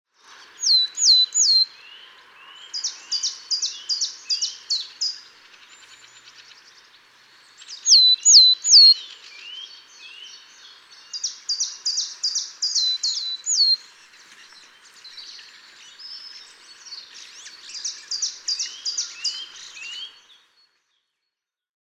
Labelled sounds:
Willow Tit (Poecile montanus)
- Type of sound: song
- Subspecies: rhenanus
- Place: Złotoryja (near Kopacz), Powiat złotoryjski, Dolnośląskie, Poland
- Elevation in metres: 180
- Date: 2022-04-16 16:00